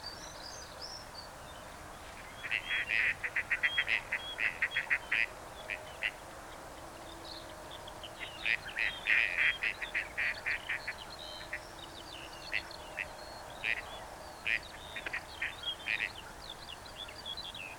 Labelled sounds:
Gadwall (Mareca strepera)
- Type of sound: call
- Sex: female, male
- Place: Arrondissement de Fontenay-le-Comte (near Lairoux), Vendée, Pays de la Loire, France
- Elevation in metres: 0
- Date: 2022-02-25 10:30